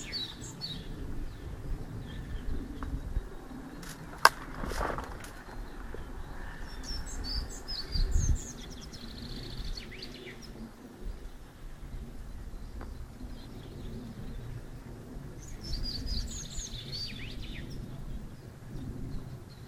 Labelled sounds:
Semicollared Flycatcher (Ficedula semitorquata)
- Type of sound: song